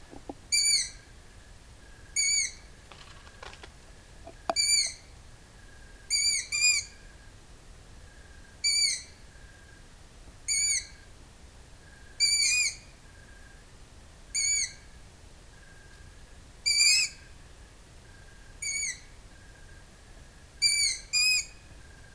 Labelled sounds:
Long-eared Owl (Asio otus)
- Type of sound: begging call
- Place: Mt. Sally, San Gabriel Mountains, Los Angeles County, California, United States
- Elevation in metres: 1580
- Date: 2012-06-26
- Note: Spontaneous vocalizations by fledglings in an area of thick canyon live oaks that partially burned in 2009. We were looking at the birds while they were vocalizing and we also photographed them. Equipment: Olympus LS-10 equipped with a Sennheiser MKE-400 short shotgun microphone